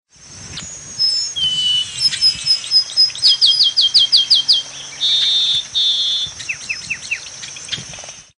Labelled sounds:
Chestnut-capped Blackbird (Chrysomus ruficapillus)
- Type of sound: song
- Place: Gualeguaychu, Entre Rios, Argentina
- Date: 2000-12-03